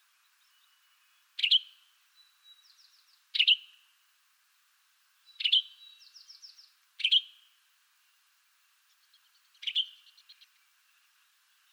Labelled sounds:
Western Tanager (Piranga ludoviciana)
- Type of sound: vesper calling